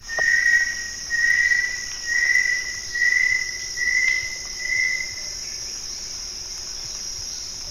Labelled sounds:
Little Tinamou (Crypturellus soui)
- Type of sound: song
- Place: Gareno Lodge, Napo, Ecuador
- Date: 2006-02-17 09:00
- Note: ID certainty 90%. (Archiv. tape 192 side B track 29 seq. A)